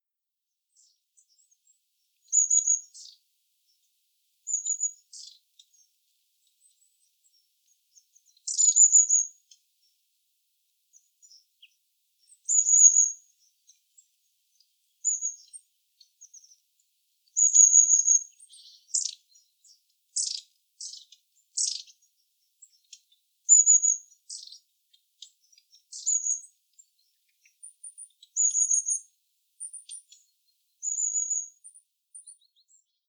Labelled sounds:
Long-tailed Tit (Aegithalos caudatus)
- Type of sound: song
- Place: Borkenberge, Münsterland, Nordrhein-Westfalen, Germany
- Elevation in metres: 100
- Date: 2016-10-23 17:07